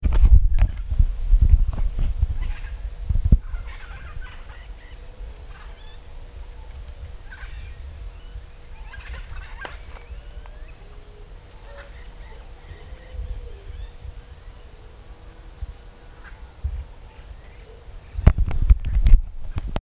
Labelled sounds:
Blue-and-yellow Macaw (Ara ararauna)
- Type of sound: call
- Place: Iporá, State of Goiás, Brazil
- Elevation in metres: 600
- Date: 2015-04-27 08:16
- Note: Recorded at Nascente Grota Seca Municipal Park